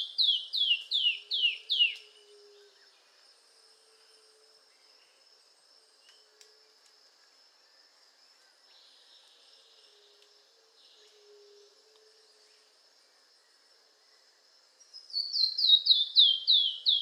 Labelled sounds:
Canyon Wren (Catherpes mexicanus)